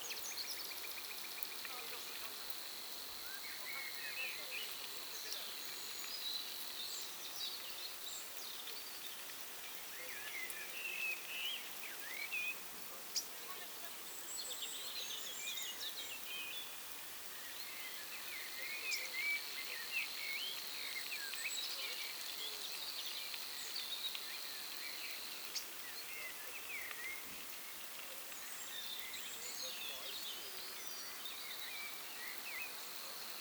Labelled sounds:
Savi's Warbler (Locustella luscinioides)